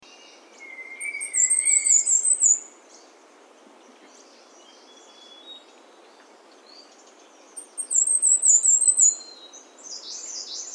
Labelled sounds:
Chestnut-crowned Warbler (Phylloscopus castaniceps)
- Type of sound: song
- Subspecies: castaniceps
- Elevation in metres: 2200
- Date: 2013-04-09 08:20
- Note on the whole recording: Same bird as on XC157821